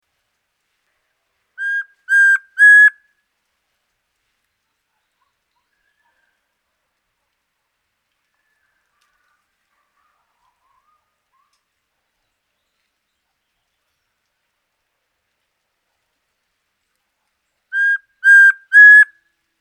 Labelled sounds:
Rusty-tinged Antpitta (Grallaria przewalskii)
- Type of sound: song
- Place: San Lorenzo, Amazonas, Peru
- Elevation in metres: 2800
- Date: 2012-10-29 09:00
- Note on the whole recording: song from a bird in response to playback on the ground in a dense tangle in brushy, cutover habitat